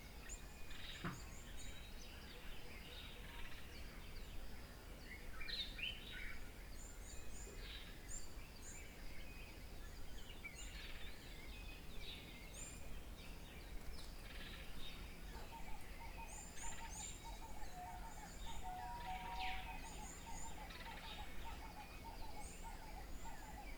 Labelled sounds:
Red-cheeked Cordon-bleu (Uraeginthus bengalus)
- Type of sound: song
- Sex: male
- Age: adult
- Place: Mbam et Djerem National Park, WCS headquarters, Cameroon
- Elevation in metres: 850
- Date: 2019-03-13 06:00
- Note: I saw some flocks about 3-4 individuals on woodland savanna especially foraging on the ground